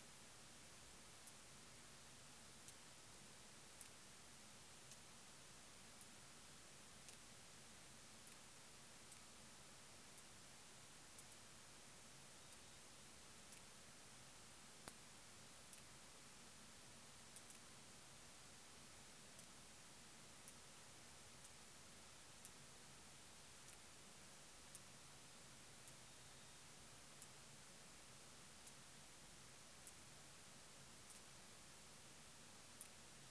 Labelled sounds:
Speckled Bush-cricket (Leptophyes punctatissima)
- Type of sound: calling song